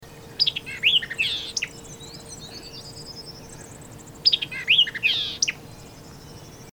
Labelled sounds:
White-eyed Vireo (Vireo griseus)
- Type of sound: song
- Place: EastPark Industrial Park, Greenup County, Kentucky, United States
- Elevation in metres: 260
- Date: 2014-05-11 11:23